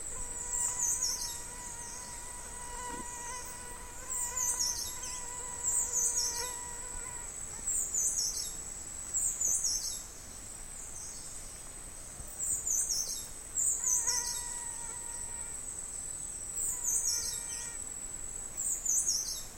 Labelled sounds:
Streak-throated Hermit (Phaethornis rupurumii)
- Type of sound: song
- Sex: female, male
- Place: Estrada do Portão, Parque Nacional do Viruá, Caracaraí, Roraima, Brazil
- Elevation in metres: 90
- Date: 2015-07-14 11:00
- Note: in low stature woodland